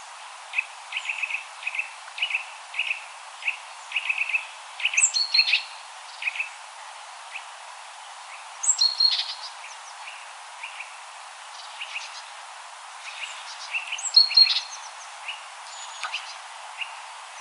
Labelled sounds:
Great Tit (Parus major)
- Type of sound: call